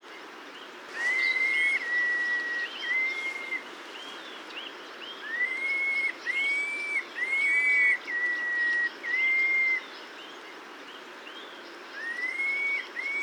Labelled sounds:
Black-crowned Barwing (Actinodura sodangorum)
- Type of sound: song
- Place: Lo Xo pass, Vietnam
- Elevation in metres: 1100
- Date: 2013-01-11 06:55